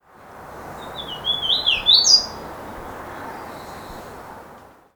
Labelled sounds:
Golden-crowned Warbler (Basileuterus culicivorus)
- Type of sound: dawn song, song
- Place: Santuario Bosque de Niebla, Mexico
- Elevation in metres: 1400
- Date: 2016-04-02 06:15